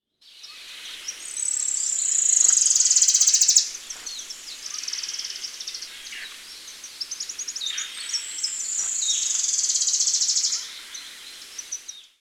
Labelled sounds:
Buff-barred Warbler (Phylloscopus pulcher)
- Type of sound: song
- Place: Sindhupalchok (near Helambu), Bagmati, Central Region, Nepal
- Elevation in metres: 3500
- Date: 2013-03-10 09:00
- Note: Trill